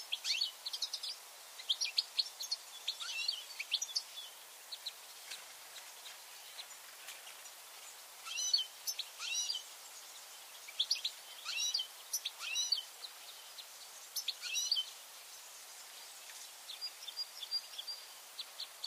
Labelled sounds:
European Goldfinch (Carduelis carduelis)